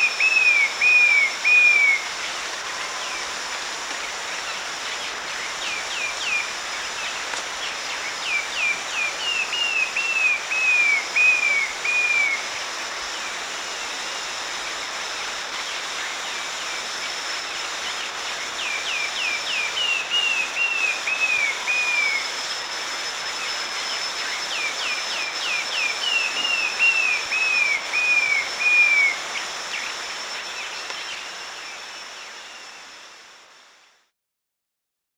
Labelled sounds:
Short-tailed Babbler (Pellorneum malaccense)
- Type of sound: song